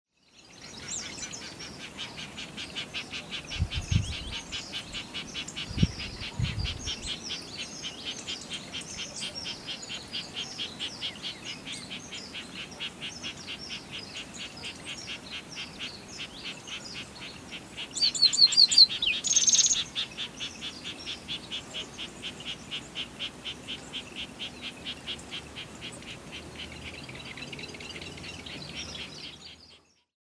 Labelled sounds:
Grass Wren (Cistothorus platensis)
- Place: Túquerres, Narino, Colombia
- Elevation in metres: 3300
- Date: 2022-12-11 08:00